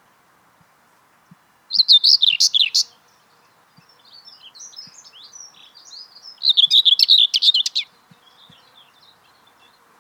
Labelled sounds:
Common Whitethroat (Curruca communis)
- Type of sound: song